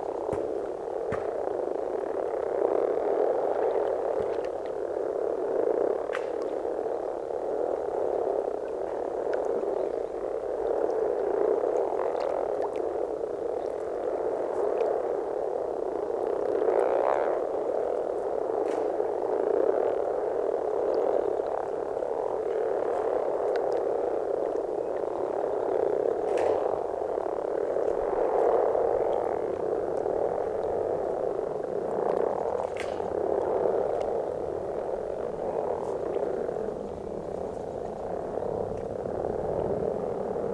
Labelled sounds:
Common Frog (Rana temporaria)
- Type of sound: advertisement call